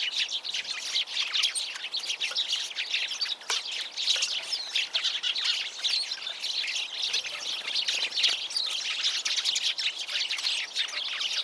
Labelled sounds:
Eurasian Tree Sparrow (Passer montanus)
- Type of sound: call